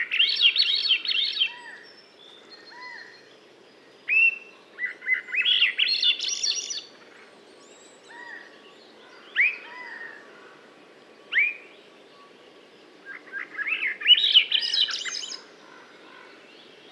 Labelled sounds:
Swainson's Thrush (Catharus ustulatus)